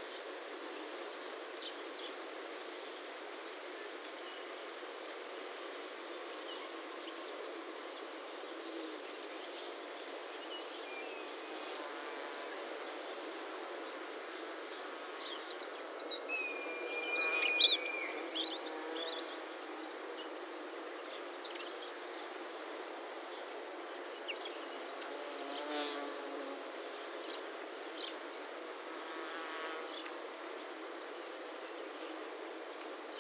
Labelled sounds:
Red Kite (Milvus milvus)
- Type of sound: call